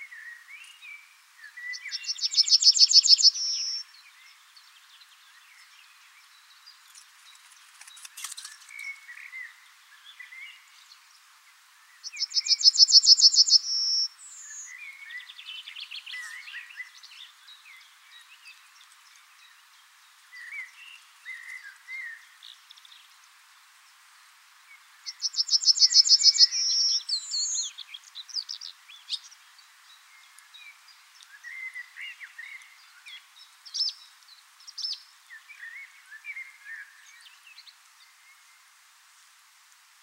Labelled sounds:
Yellowhammer (Emberiza citrinella)
- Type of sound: song